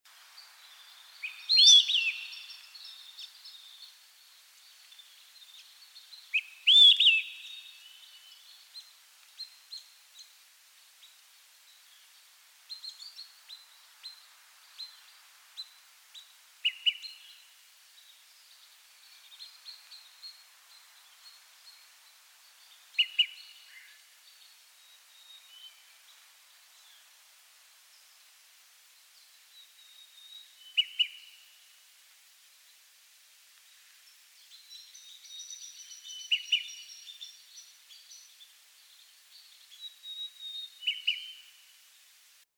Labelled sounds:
Olive-sided Flycatcher (Contopus cooperi)
- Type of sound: call, song
- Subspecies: majorinus
- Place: La Corona Arriba, Sierra San Pedro Martir, Baja California, Mexico
- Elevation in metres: 2500
- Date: 2001-06-15 06:30
- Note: subspecies of Todd, see Unitt